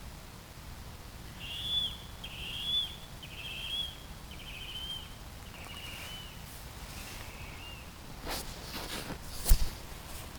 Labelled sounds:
Water Rail (Rallus aquaticus)
- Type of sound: call
- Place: Ringsted, Ringsted Municipality, Region Zealand, Denmark
- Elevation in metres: 30
- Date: 2020-09-28 19:30